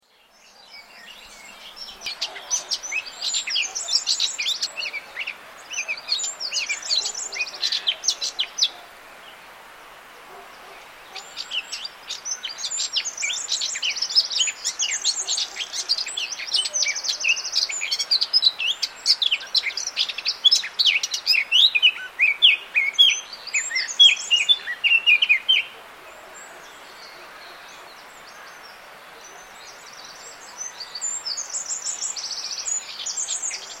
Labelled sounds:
Eurasian Blackcap (Sylvia atricapilla)
- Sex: male
- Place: Sisalde, Ames, A Coruña, Galicia, Spain
- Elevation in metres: 30
- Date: 2021-03-21 08:30
- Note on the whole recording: Long scratchy phrases with short fluty ending. Male long song or plastic song?